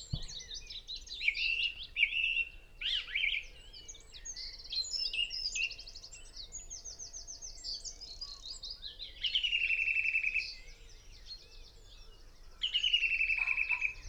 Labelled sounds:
Song Thrush (Turdus philomelos)
- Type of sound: song